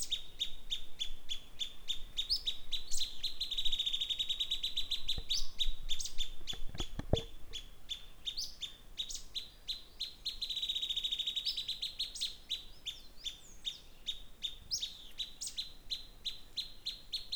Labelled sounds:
Lesser Woodcreeper (Xiphorhynchus fuscus)